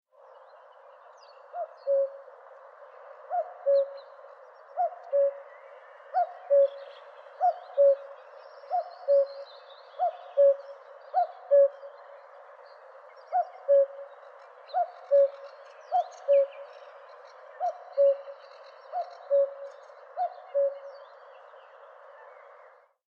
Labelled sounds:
Common Cuckoo (Cuculus canorus)
- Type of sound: song
- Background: Rietgors)
- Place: Lauwersmeer, Groningen, Netherlands
- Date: 2007-05-18 21:15